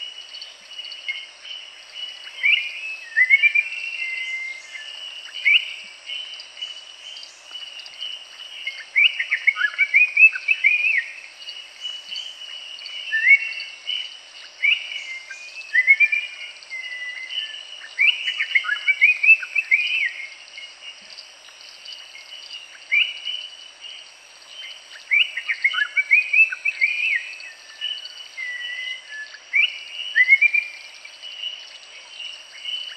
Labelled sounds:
Black-capped Bulbul (Rubigula melanicterus)
- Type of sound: song